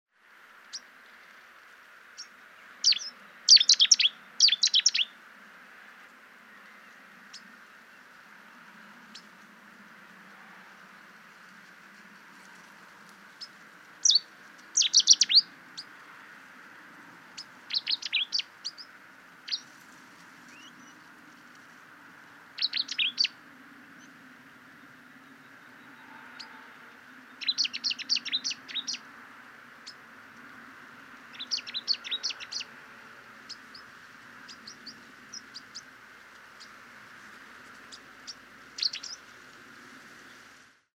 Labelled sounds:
Cetti's Warbler (Cettia cetti)
- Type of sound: call, song
- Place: Uitkerkse polders, West-Vlaanderen, Belgium
- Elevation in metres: 0
- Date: 2020-09-09 07:40